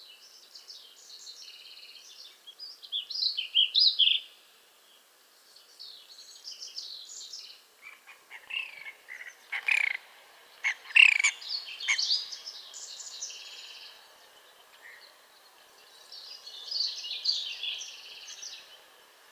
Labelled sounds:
Ash-throated Flycatcher (Myiarchus cinerascens)